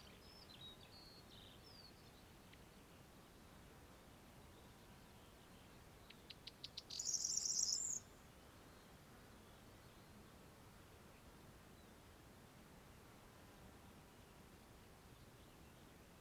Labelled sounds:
Corn Bunting (Emberiza calandra)
- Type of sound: song